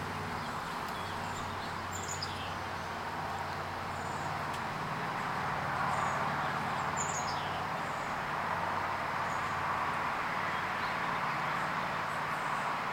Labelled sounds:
Carolina Chickadee (Poecile carolinensis)